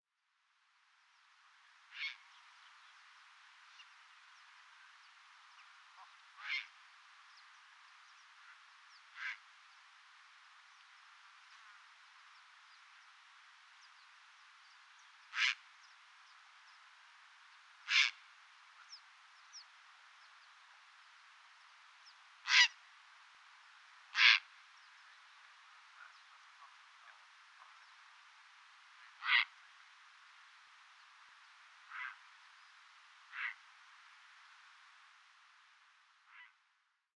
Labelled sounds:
Grey Heron (Ardea cinerea)
- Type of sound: flight call
- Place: Westenschouwen, Schouwen-Duiveland, Zeeland, Netherlands
- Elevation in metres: 10
- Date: 2023-09-07 10:02
- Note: Migrating flock of 8 birds